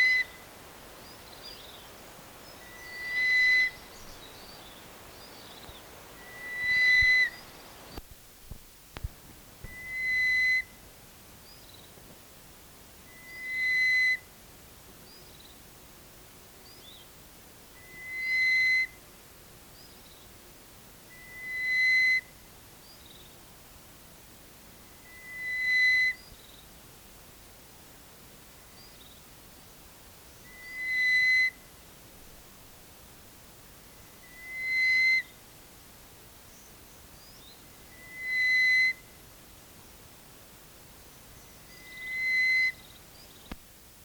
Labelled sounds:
Hook-billed Vanga (Vanga curvirostris)
- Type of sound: song